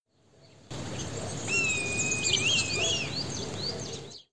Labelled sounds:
Red Kite (Milvus milvus)
- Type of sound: call
- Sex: male
- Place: Cuenca Alta del Manzanares (near Soto del Real), Madrid, Comunidad de Madrid, Spain
- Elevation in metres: 950
- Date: 2020-05-07 16:22